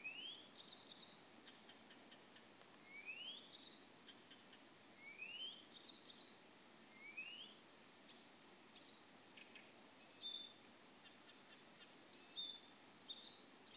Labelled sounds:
Blyth's Reed Warbler (Acrocephalus dumetorum)
- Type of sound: song